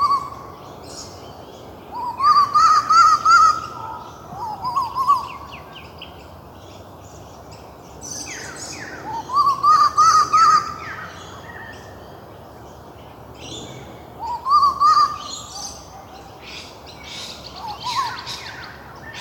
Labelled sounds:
Pacific Koel (Eudynamys orientalis)
- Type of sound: call